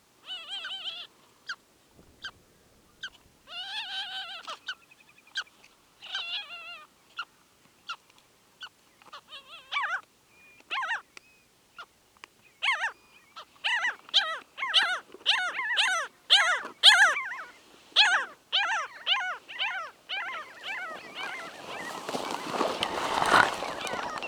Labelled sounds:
Parasitic Jaeger (Stercorarius parasiticus)
- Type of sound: alarm call, call, flight call, song
- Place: Eastern Region, Iceland
- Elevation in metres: 10
- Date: 2018-08-02 20:00